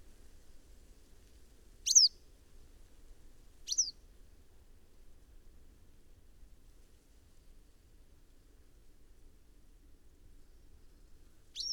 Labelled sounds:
Western Yellow Wagtail (Motacilla flava)